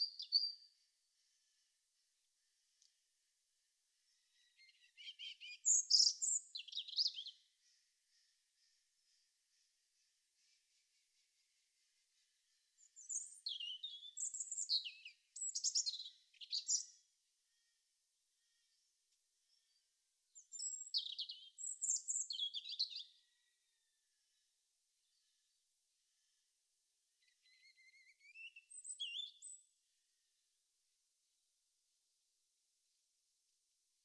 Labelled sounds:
European Robin (Erithacus rubecula)
- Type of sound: song